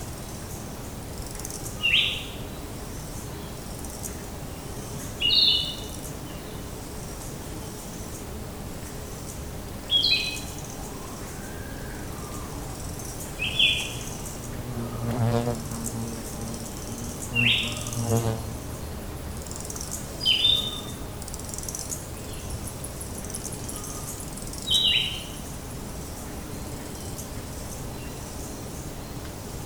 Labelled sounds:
Andean Solitaire (Myadestes ralloides)
- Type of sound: song